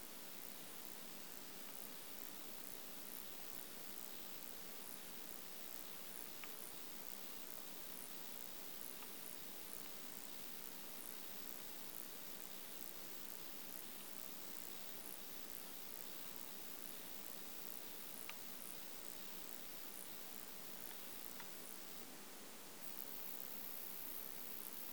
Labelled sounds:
Prenj Meadow Bush-cricket (Metrioptera prenjica)
- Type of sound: calling song